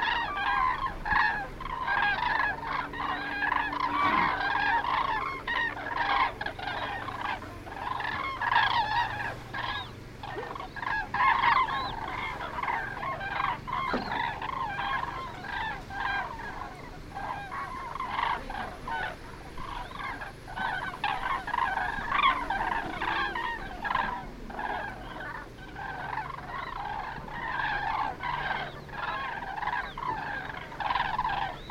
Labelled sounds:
Common Crane (Grus grus)
- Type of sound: flight call